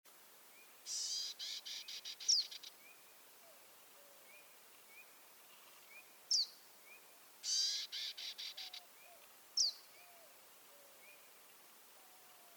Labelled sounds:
Black-tailed Gnatcatcher (Polioptila melanura)
- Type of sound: call
- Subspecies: lucida
- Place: Arroyo Huatamote, near Percebu, Baja California, Mexico
- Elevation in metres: 100
- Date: 2008-05-07 18:45
- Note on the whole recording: interaction calls of a pair, calls I don't know well; seen as gnatcatchers, but not well; remote chance of California overlap (overlap occurs near here), sounds more like Black-tailed to me